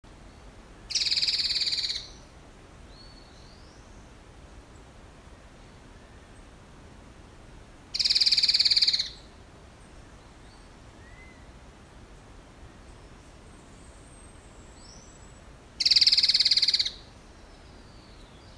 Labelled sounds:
Trilling Tapaculo (Scytalopus parvirostris)
- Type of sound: call
- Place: Wayqecha Research Station, Manu Road, Peru
- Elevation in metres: 2900
- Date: 2018-08-26 07:00